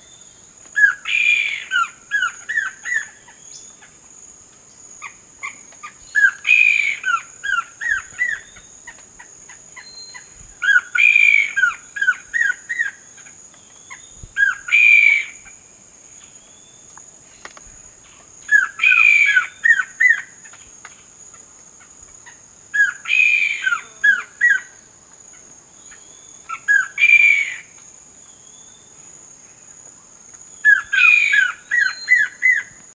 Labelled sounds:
Riparian Antbird (Cercomacroides fuscicauda)
- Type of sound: song